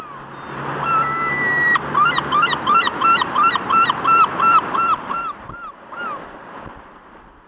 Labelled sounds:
European Herring Gull (Larus argentatus)
- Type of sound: call
- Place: Kennedy Quay, Cork City, County Cork, Ireland
- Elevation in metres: 0
- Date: 2018-12-23 15:00